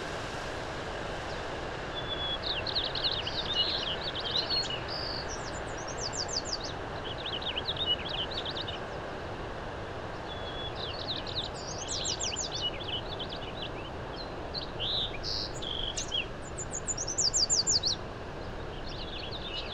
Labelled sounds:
Slate-colored Fox Sparrow (Passerella schistacea)